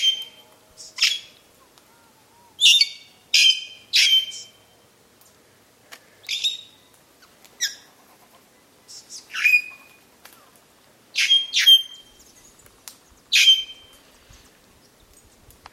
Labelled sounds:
Cape Parrot (Poicephalus robustus)
- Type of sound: call
- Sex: female, male
- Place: Alice (near Hogsback), Amatole, Eastern Cape, South Africa
- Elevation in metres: 1200
- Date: 2015-05-31 11:00
- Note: Excited calls produced by a feeding group in a patch of indigenous forest. Recording not altered in any way